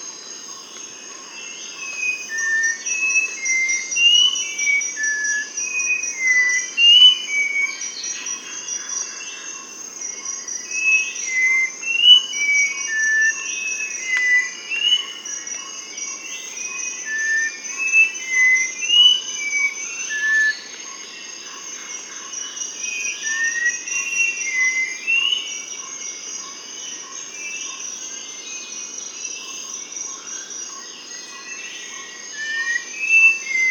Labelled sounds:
Sooty-capped Babbler (Malacopteron affine)
- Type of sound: song